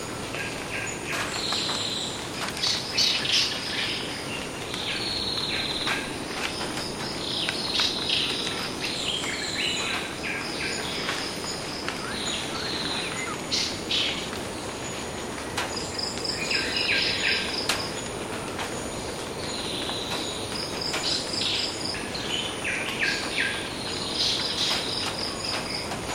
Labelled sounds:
Pin-striped Tit-Babbler (Mixornis gularis)
- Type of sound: call, song
- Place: Central Catchment Nature Reserve, Singapore
- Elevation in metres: 60
- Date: 2013-08-12 09:30